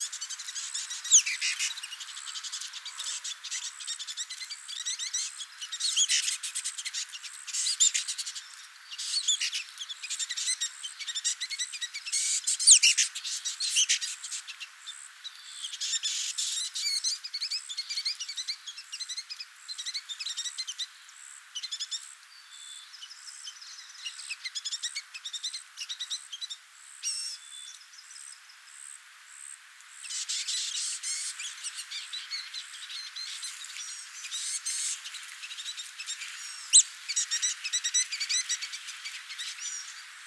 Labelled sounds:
Brown-headed Nuthatch (Sitta pusilla)
- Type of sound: chatter
- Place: St. Sebastian River Preserve SP, Brevard County, Florida, United States
- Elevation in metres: 10
- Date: 2018-04-24 12:30